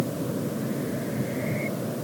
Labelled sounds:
Western Barn Owl (Tyto alba)
- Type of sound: nocturnal flight call
- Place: Home, Highland Council, Scotland, United Kingdom
- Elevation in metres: 70
- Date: 2020-05-17 00:00